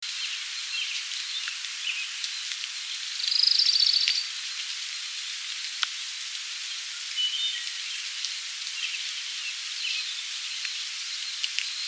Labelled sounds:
Orange-crowned Warbler (Leiothlypis celata)
- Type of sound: song
- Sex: male
- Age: adult
- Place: Tualatin River NWR, Washington County, Oregon, United States
- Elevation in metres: 40
- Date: 2019-04-14 13:26